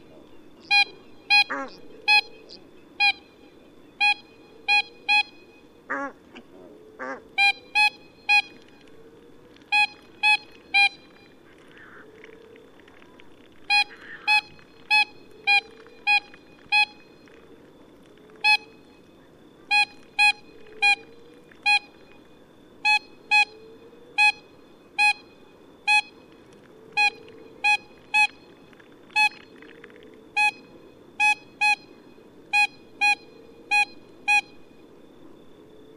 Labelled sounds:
Red-necked Avocet (Recurvirostra novaehollandiae)
- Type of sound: call